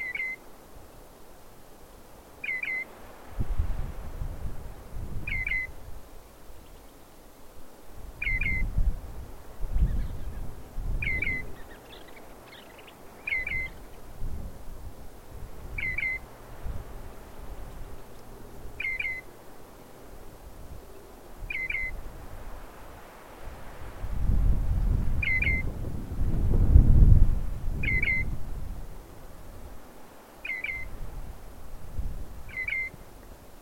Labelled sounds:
Loggerhead Shrike (Lanius ludovicianus)
- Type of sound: call